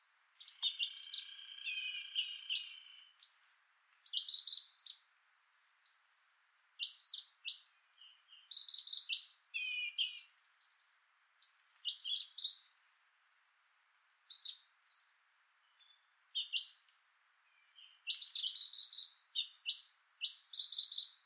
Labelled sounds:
Orange-bellied Euphonia (Euphonia xanthogaster)
- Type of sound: song
- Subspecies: quitensis
- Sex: male
- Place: Mindo (near San Carlos), Cantón San Miguel de Los Bancos, Pichincha, Ecuador
- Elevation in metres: 1500
- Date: 2023-08-15 10:00
- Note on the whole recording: 2 males and one female-plumaged bird close together; unknown if all of them were vocalizing; at least one male seen singing